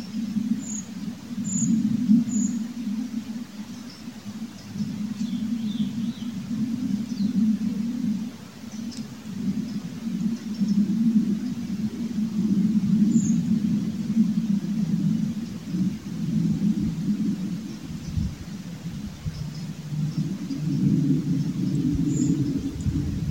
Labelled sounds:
Eurasian Treecreeper (Certhia familiaris)
- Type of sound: call